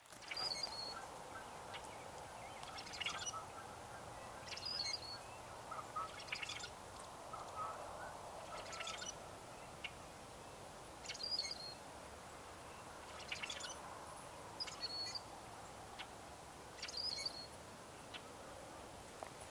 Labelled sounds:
Rusty Blackbird (Euphagus carolinus)
- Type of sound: song
- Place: Peterborough, Peterborough County, Ontario, Canada
- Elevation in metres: 220
- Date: 2015-04-26 18:00
- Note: In deciduous tree directly above me by first bridge at Miller Cr.. There are usually RUBB at this location during migration